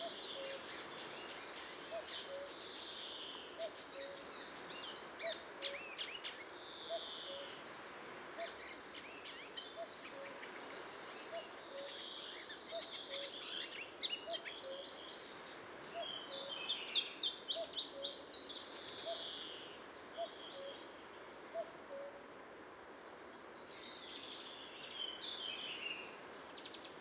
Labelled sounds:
Iberian Chiffchaff (Phylloscopus ibericus)
- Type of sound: song